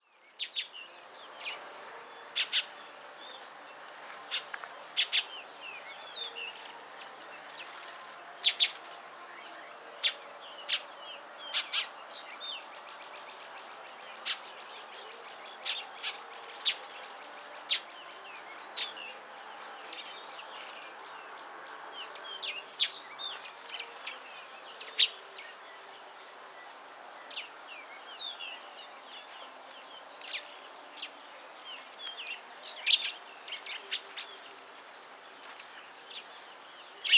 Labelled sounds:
Plain-backed Sparrow (Passer flaveolus)
- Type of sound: song
- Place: Wat Yai Paddyfields, Wiang Kaen District, Chiang Rai, Thailand
- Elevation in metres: 360
- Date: 2023-02-02 17:55
- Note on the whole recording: Several birds directly overhead in a leafless tamarind tree draped with fruit, being chased through the canopy by a Coppersmith Barbet